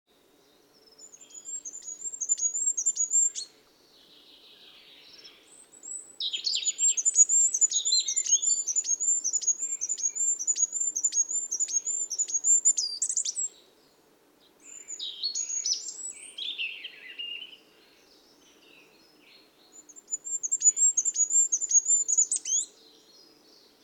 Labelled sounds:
Goldcrest (Regulus regulus)
- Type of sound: song
- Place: Tivedens National Park, Västergötland, Sweden
- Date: 2011-04-22 09:26